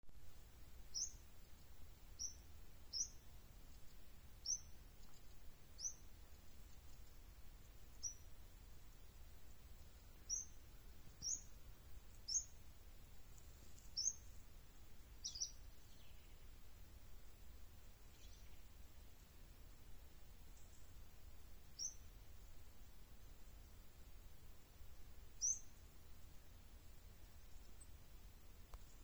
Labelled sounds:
Hume's Leaf Warbler (Phylloscopus humei)
- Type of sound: call
- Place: Luzzara, Province of Reggio Emilia, Emilia-Romagna, Italy
- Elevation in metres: 20
- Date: 2023-02-11 16:20